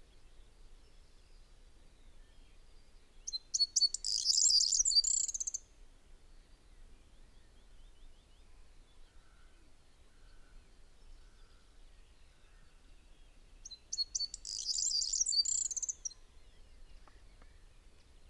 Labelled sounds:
Corn Bunting (Emberiza calandra)
- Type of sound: song